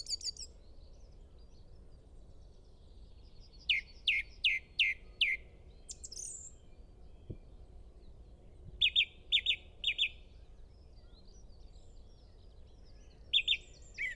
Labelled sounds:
Song Thrush (Turdus philomelos)
- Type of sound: song